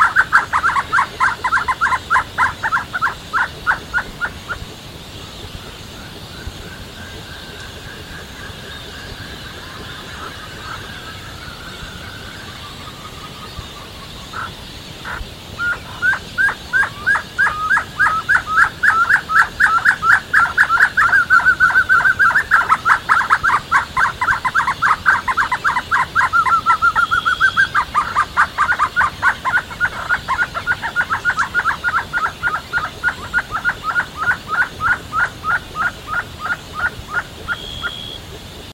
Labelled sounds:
Two-banded Puffbird (Hypnelus bicinctus)
- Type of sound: duet